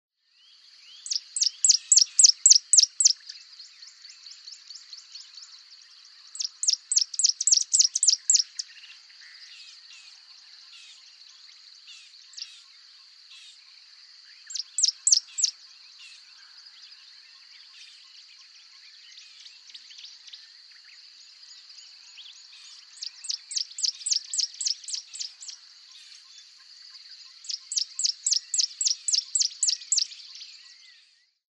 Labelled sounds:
Tawny-flanked Prinia (Prinia subflava)
- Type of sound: song
- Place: Muzi Pan, Kwazulu-Natal, South Africa
- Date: 2014-11-03 06:00